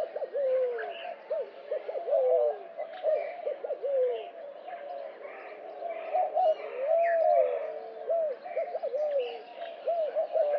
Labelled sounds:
Red-billed Pigeon (Patagioenas flavirostris)